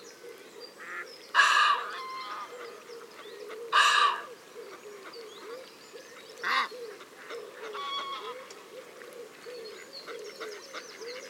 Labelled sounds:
Egyptian Goose (Alopochen aegyptiaca)
- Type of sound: call